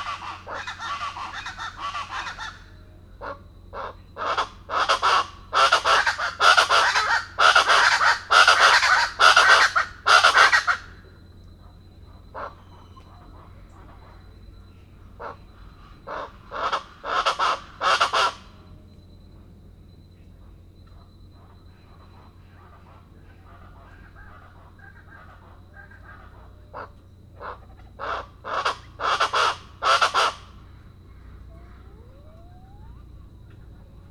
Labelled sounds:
Speckled Chachalaca (Ortalis guttata)
- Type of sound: chorus